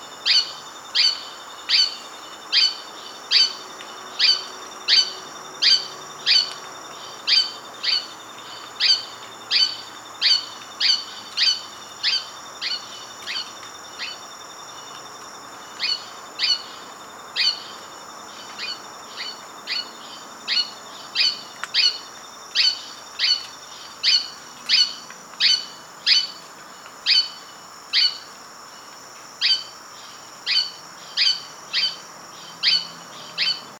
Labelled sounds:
Green Hermit (Phaethornis guy)
- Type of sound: song